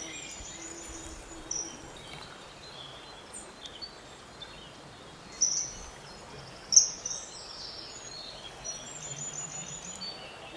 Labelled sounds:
Common Kingfisher (Alcedo atthis)
- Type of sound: call